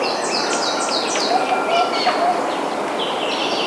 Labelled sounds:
Bar-shouldered Dove (Geopelia humeralis)
- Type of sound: song
- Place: Maroochy Wetlands, Bli Bli, Queensland, Australia
- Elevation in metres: 10
- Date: 2015-07-07 08:24